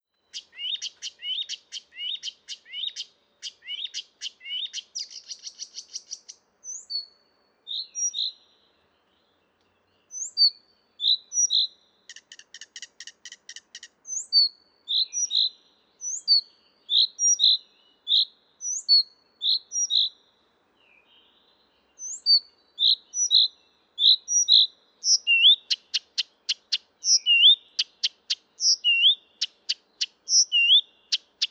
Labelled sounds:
Blyth's Reed Warbler (Acrocephalus dumetorum)
- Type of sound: song
- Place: Ersmark, Umeå Municipality, Västerbottens län, Sweden
- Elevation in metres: 40
- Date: 2021-06-13 22:00